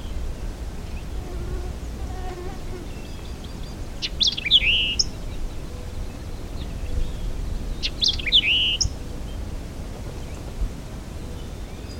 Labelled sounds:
White-eyed Vireo (Vireo griseus)
- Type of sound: song